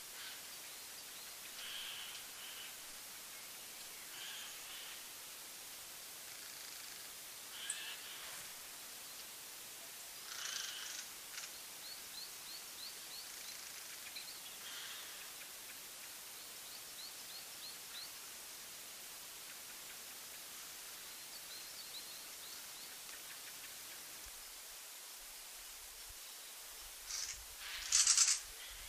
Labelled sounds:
Mistle Thrush (Turdus viscivorus)